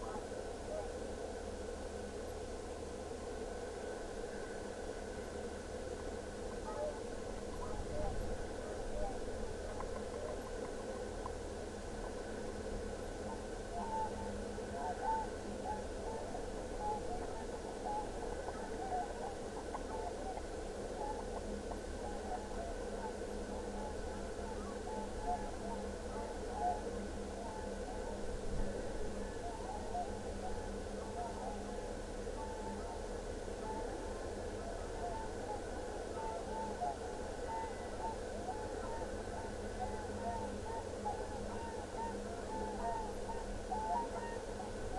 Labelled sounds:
Tundra Swan (Cygnus columbianus)
- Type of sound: nocturnal flight call